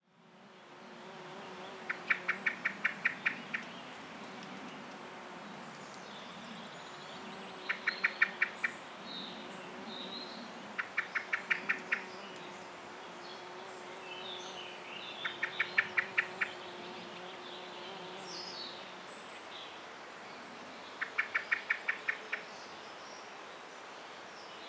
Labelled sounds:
Common Blackbird (Turdus merula)
- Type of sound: alarm call, call
- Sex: male
- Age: adult
- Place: Gmina Lipowa (near Lipowa), Powiat żywiecki, Śląskie, Poland
- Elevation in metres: 700
- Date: 2021-06-27 10:15
- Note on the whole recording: Mixed mountain forest, ME 66, Tascam DR-100 MK III